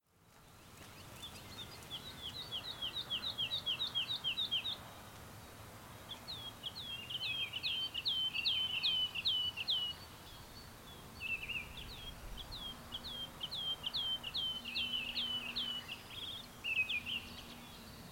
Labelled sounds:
Woodlark (Lullula arborea)
- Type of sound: song
- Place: Naturpark Stromberg-Heuchelberg, Baden-Württemberg, Germany
- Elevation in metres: 360
- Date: 2016-04-03
- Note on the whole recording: Vineyard close to mixed forest